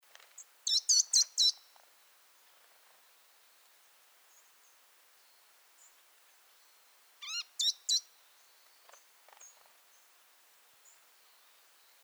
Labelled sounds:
Green-tailed Towhee (Pipilo chlorurus)
- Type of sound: call
- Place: Round Valley, Chiricahua Mountains, Cochise Co., Arizona, United States
- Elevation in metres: 1300
- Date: 2008-10-03 08:04
- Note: wintering bird